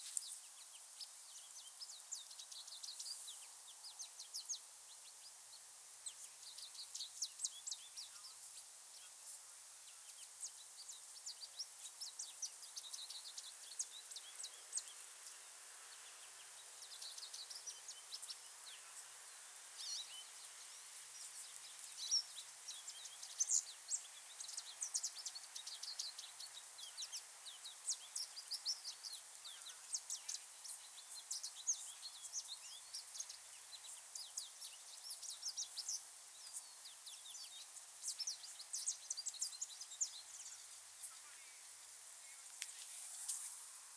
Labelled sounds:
American Goldfinch (Spinus tristis)
- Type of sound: song
- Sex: male
- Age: adult
- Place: Rancho San Rafael Regional Park (near Reno), Washoe County, Nevada, United States
- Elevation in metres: 1400
- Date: 2023-04-14 09:00